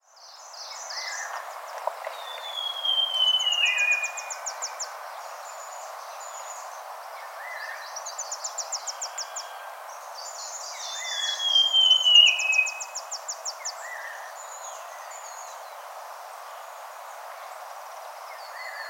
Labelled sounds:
Grey Sibia (Heterophasia gracilis)
- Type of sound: song
- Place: Mount Victoria, Myanmar
- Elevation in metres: 2800
- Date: 2013-04-14 07:00